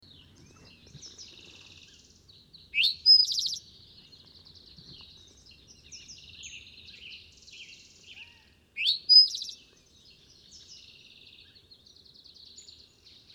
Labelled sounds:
Spotted Towhee (Pipilo maculatus)
- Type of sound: song
- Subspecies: montanus
- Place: Pinery Canyon, Chiricahua Mountains, Cochise County, Arizona, United States
- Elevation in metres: 2100
- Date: 2022-06-08 06:05